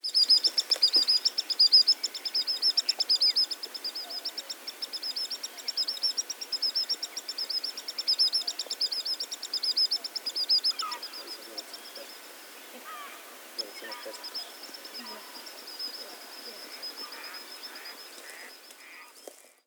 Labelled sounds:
Common Sandpiper (Actitis hypoleucos)
- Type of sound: song
- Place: Medvastö, Kirkkonummi, Uusimaa, Finland
- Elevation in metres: 0
- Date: 2017-05-20 20:11